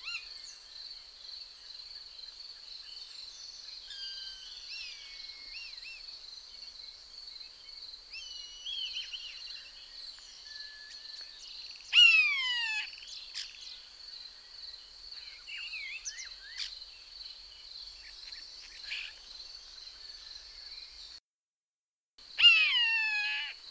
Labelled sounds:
Common Buzzard (Buteo buteo)
- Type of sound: call